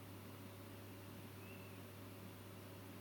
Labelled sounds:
Water Rail (Rallus aquaticus)
- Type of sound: nocturnal flight call
- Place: Payerne, Broye-Vully, Vaud, Switzerland
- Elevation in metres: 460
- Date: 2020-05-25 00:30